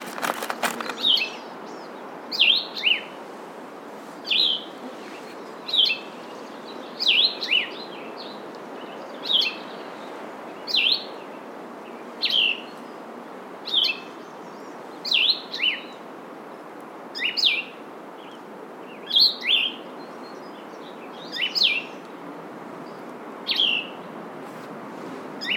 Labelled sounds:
Cassin's Vireo (Vireo cassinii)
- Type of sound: song
- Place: Big Rock Creek Road, San Gabriel Mountains, Los Angeles County, California, United States
- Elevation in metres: 1800
- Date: 2019-06-15 17:11
- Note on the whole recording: Recorded at a range of about 7 meters while the bird was in thick canyon live oak. Also seen and photographed. Recorded in windy conditions. Equipment: Sony PCM-M10 and a Sennheiser ME67